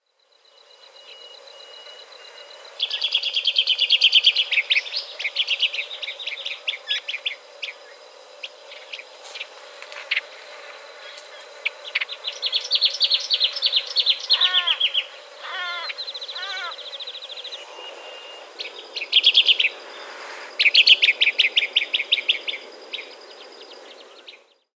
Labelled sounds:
White-winged Triller (Lalage tricolor)
- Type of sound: song
- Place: White Cliffs, Central Darling Shire Council, New South Wales, Australia
- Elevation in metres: 160
- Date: 2020-08-25 16:30